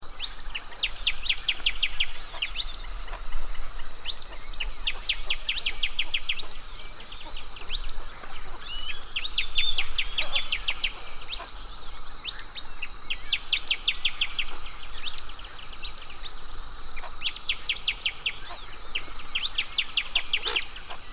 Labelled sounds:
Social Flycatcher (Myiozetetes similis)
- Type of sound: dawn song
- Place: Reserva Ecológica de Guapi Açu (REGUA), RJ, Brazil
- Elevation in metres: 30
- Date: 2014-10-13 05:14
- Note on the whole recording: Apparent dawn song from bird in short-stature treetop along main wetlands trail at first light. Much concomitant dawn chorus and ambient sound